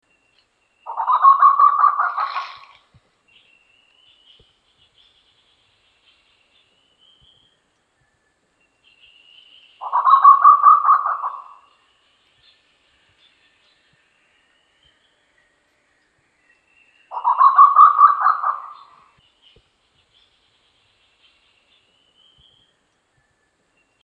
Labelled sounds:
Grey Peacock-Pheasant (Polyplectron bicalcaratum)
- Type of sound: song
- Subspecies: bicalcaratum
- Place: Kaeng Krachan National Park, Thailand
- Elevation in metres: 360
- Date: 2012-03-12